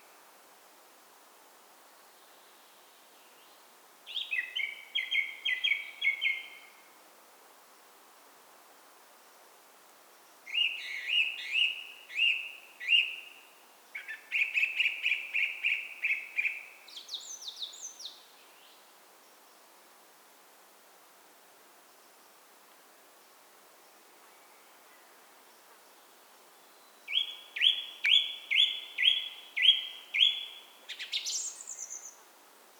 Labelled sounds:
Song Thrush (Turdus philomelos)
- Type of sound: song